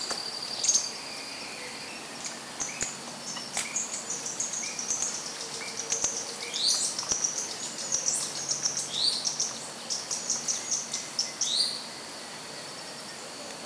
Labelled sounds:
Olive Spinetail (Cranioleuca obsoleta)